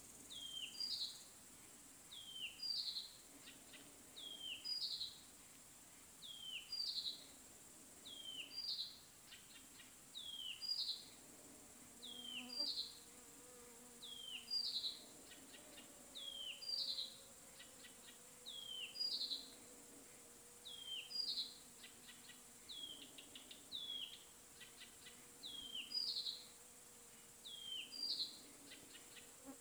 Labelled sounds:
Blyth's Reed Warbler (Acrocephalus dumetorum)
- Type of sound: song